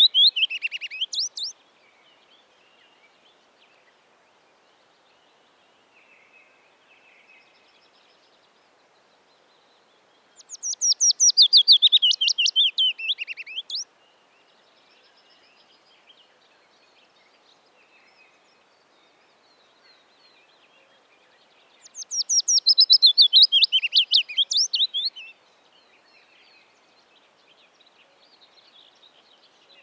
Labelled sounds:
Willow Warbler (Phylloscopus trochilus)
- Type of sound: song